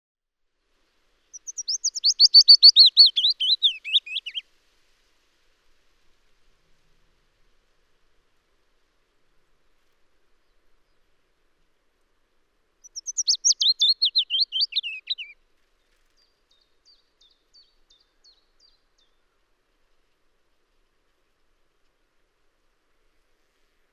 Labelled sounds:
Willow Warbler (Phylloscopus trochilus)
- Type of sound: song, wings
- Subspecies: trochilus
- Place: Gmina Kampinos (near Kampinos), warszawski zachodni, mazowieckie, Poland
- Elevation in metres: 90
- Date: 2020-04-12 15:30